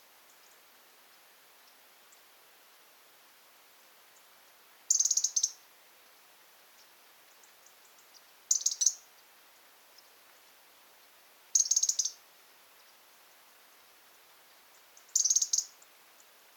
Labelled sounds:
European Robin (Erithacus rubecula)
- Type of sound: call